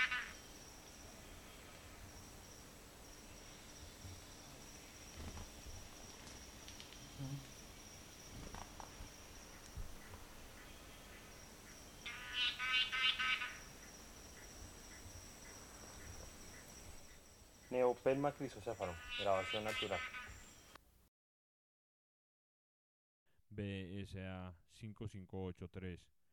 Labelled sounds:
Saffron-crested Tyrant-Manakin (Neopelma chrysocephalum)